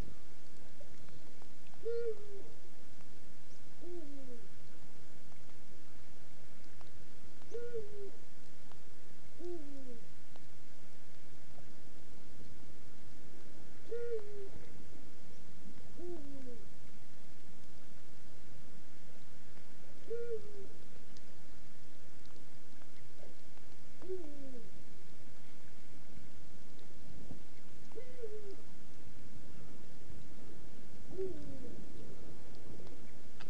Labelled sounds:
Eurasian Eagle-Owl (Bubo bubo)
- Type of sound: call